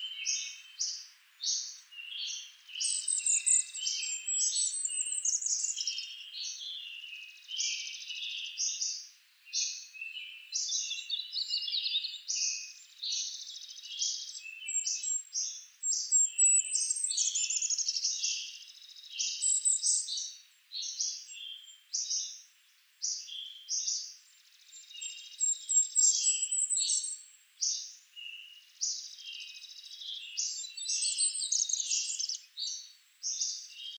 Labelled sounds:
Golden-crowned Kinglet (Regulus satrapa)
- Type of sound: song